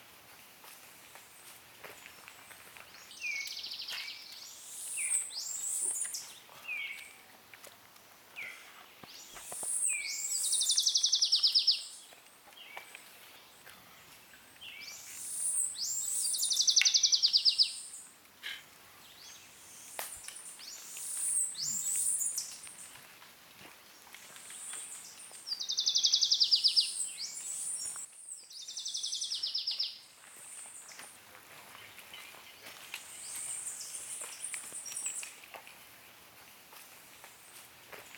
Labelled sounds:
Adelaide's Warbler (Setophaga adelaidae)
- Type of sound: call
- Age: adult
- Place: Bosque Estatal de Cambalache (near Garrochales), Garrochales, Arecibo, Puerto Rico
- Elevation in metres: 30
- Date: 2023-02-18 07:30
- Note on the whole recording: Calls from single individual in forest. Early rainy morning with slight drizzle